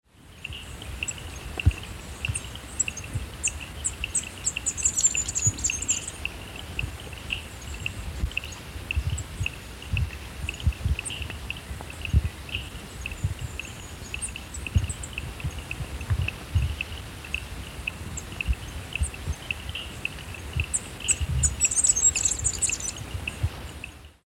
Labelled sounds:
Masked Flowerpiercer (Diglossa cyanea)
- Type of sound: song
- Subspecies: cyanea
- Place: Azuay: Cañayacu 7 km NNE Chaucha, Ecuador
- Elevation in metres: 3250
- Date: 1995-02-11 06:30